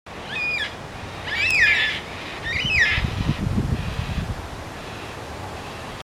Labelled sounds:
Yellow-tailed Black Cockatoo (Zanda funerea)
- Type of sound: begging call, call, song
- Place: Farrer Ridge Nature Reserve, Farrar, Australian Capital Territory, Australia
- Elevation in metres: 700
- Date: 2015-04-22 16:20